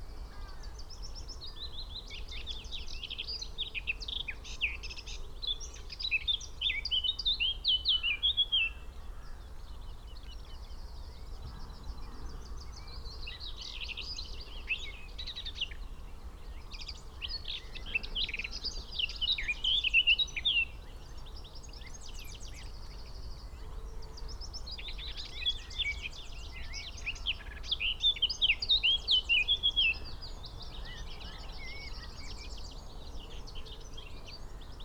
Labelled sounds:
Eurasian Blackcap (Sylvia atricapilla)
- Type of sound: song